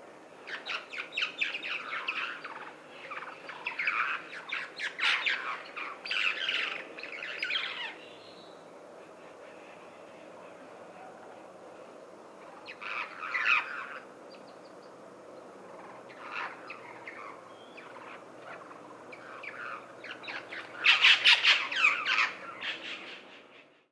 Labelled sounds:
White-fronted Amazon (Amazona albifrons)